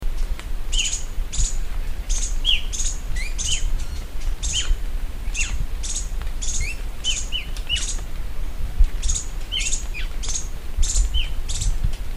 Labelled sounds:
Pallid Spinetail (Cranioleuca pallida)
- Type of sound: song
- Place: Juquitiba, São Paulo, Brazil
- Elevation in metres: 700
- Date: 2011-04-06 05:30